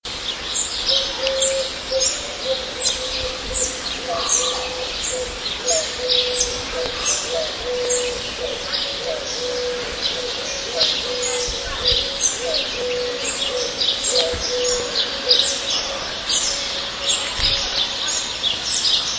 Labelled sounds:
Eurasian Collared Dove (Streptopelia decaocto)
- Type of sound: song
- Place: Hula Valley Nature Preserve, HaZafon, Israel
- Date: 2011-04-19 10:00